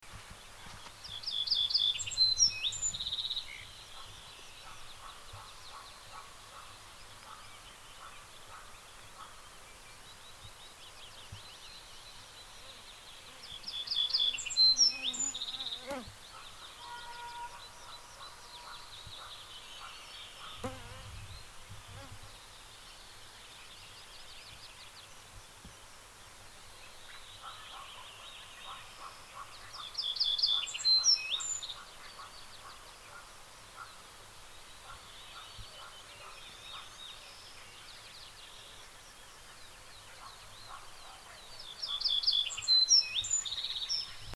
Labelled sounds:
Little Bunting (Emberiza pusilla)
- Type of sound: song
- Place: Kemskiy rayon, Kareliya Republits, Russian Federation
- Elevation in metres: 80
- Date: 2016-07-02 03:00
- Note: One of the many males singing in the area